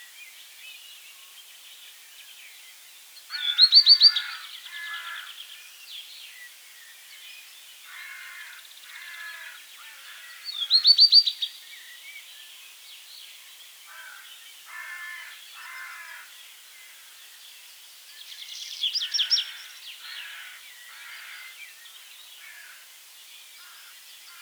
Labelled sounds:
Black Redstart (Phoenicurus ochruros)
- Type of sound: song